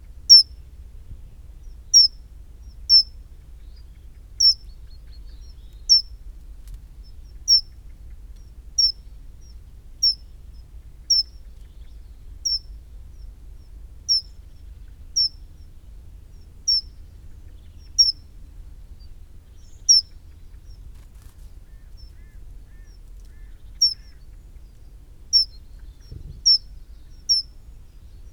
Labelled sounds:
Dunnock (Prunella modularis)
- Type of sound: call